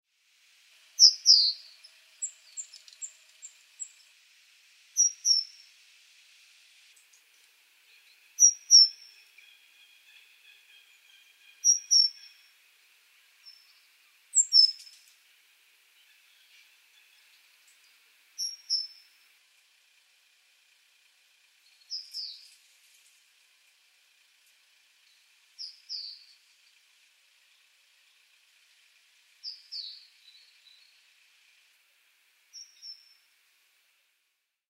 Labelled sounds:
Great Tit (Parus major)
- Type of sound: call
- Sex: male
- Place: Zuidoost Singelsgracht e.o., Den Haag, ZH, Netherlands
- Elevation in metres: 0
- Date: 2013-02-19 12:00
- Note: At feeding station. Possibly female of a pair with interest in nesting box. This bird (or a similar calling) is present since last september and I have the suspicion that it is one of the eastern/northern invasion force from last autumn. At least one of them (a male) is certainly still present in the area. This one also makes various odd sounds, but it had failed me yet to link it for certain with the 'weew weew' calls. Sometimes this type of call resembles Coaltit or Short-toed Treecreeper. Probably the same bird makes a call resemblingsomewhat Willow Warbler. Minimum recording distance c. 1.5m. Three clips from diffrent times of the day